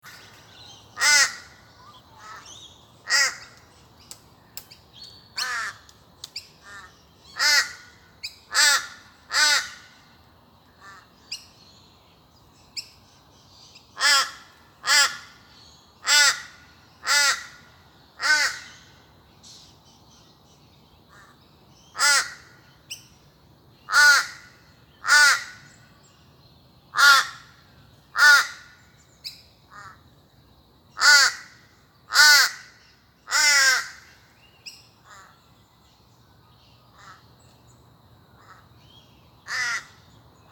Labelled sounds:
Torresian Crow (Corvus orru)
- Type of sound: call
- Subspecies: cecilae
- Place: Aspley, Brisbane City, Queensland, Australia
- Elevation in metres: 30
- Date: 2019-12-21 05:28